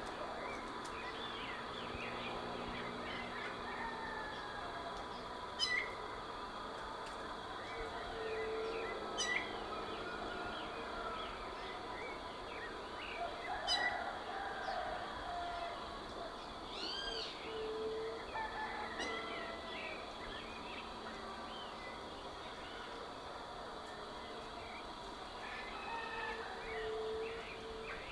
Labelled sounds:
Creamy-bellied Thrush (Turdus amaurochalinus)
- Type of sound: call